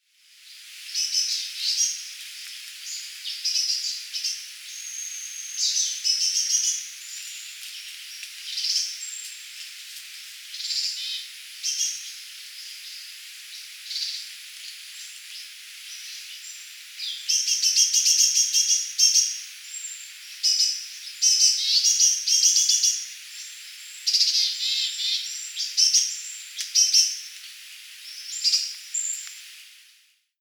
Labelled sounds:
White-bellied Erpornis (Erpornis zantholeuca)
- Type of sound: song
- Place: nr. Lesan Protection Forest, Kabupaten Berau, Kalimantan Timur, Indonesia
- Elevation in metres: 90
- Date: 2019-07-13 10:30